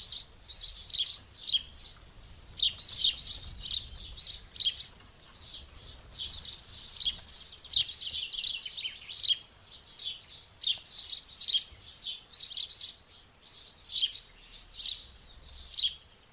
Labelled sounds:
House Sparrow (Passer domesticus)